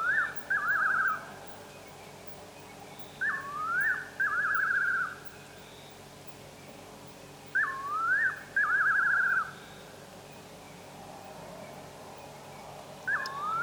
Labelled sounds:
Fiery-necked Nightjar (Caprimulgus pectoralis)
- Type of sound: call